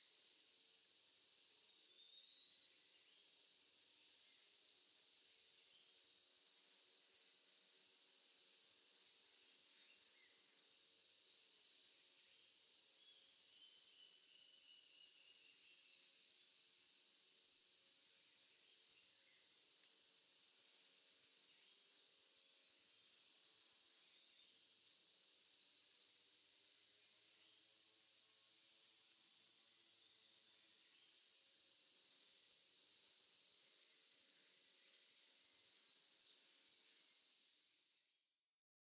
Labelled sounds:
Rufous-browed Flycatcher (Anthipes solitaris)
- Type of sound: song